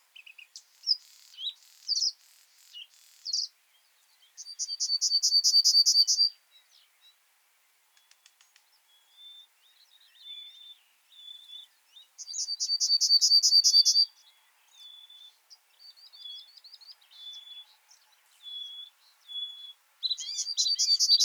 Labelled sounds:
Yellowhammer (Emberiza citrinella)
- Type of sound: song